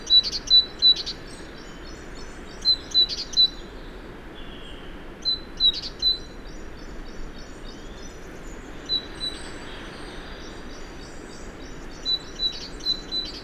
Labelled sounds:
Great Tit (Parus major)
- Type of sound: song
- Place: Dervaig, Argyll and Bute, Scotland, United Kingdom
- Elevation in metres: 0
- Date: 2013-04-18 14:00